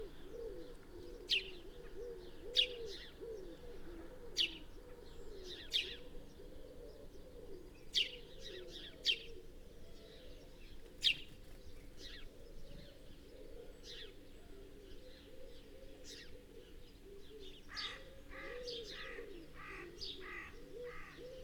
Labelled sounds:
Eurasian Tree Sparrow (Passer montanus)
- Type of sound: call
- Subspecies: montanus
- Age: adult
- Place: Ryedale District, (near Helperthorpe), North Yorkshire, England, United Kingdom
- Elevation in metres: 80
- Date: 2019-08-06 06:53